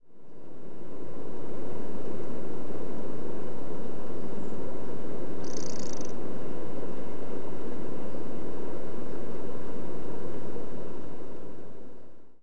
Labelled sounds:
Mistle Thrush (Turdus viscivorus)
- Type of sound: nocturnal flight call
- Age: adult
- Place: Landsort, Nynäshamn Municipality, Stockholms län, Sweden
- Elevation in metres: 10
- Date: 2023-03-22 02:00
- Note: NocMig record